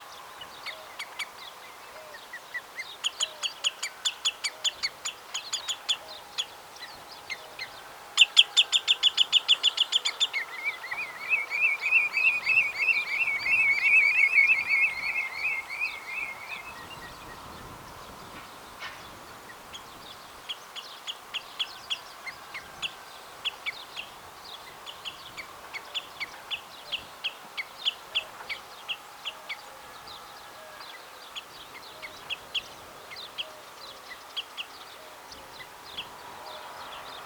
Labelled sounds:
Common Redshank (Tringa totanus)
- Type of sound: flight call
- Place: Cabanas de Tavira (near Cabanas), Tavira, Faro, Portugal
- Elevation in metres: 0
- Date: 2019-05-04 11:11